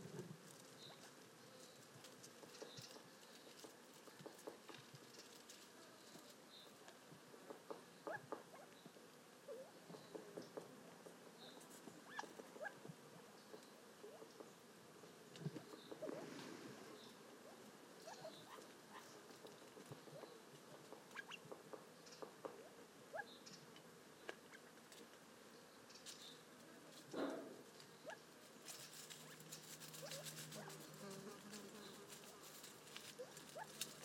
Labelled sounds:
Gambel's Quail (Callipepla gambelii)
- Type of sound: call